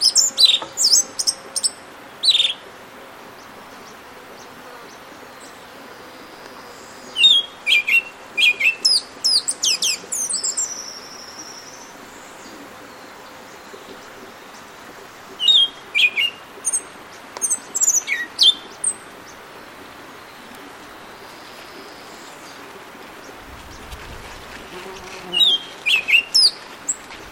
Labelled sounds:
Pale-eyed Thrush (Turdus leucops)
- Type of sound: song